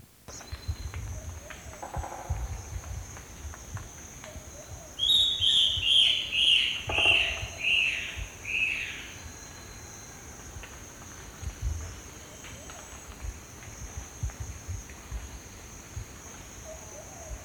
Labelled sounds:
Reddish-winged Bare-eye (Phlegopsis erythroptera)